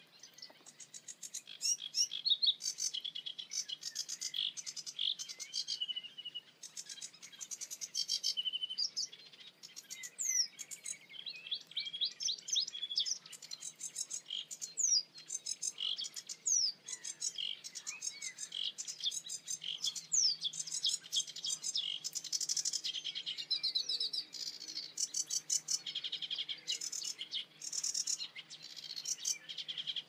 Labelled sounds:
Sedge Warbler (Acrocephalus schoenobaenus)
- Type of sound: song
- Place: Oder-Spree (near Tauche), Brandenburg, Germany
- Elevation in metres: 40
- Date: 2020-05-22 08:01